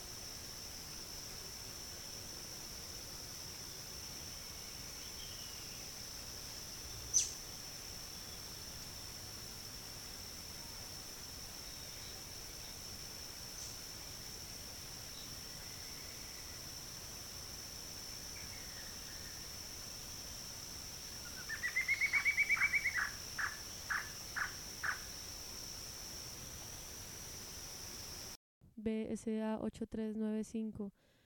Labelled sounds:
Rusty-breasted Antpitta (Grallaricula ferrugineipectus)